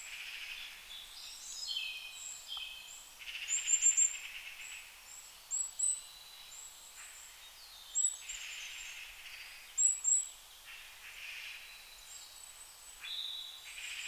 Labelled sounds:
Common Firecrest (Regulus ignicapilla)
- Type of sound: song